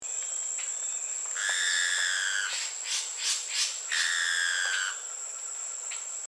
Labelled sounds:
Southern Bentbill (Oncostoma olivaceum)
- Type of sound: song
- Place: Achiote Road, Colón, Panama
- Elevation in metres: 50
- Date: 2009-03-25 09:00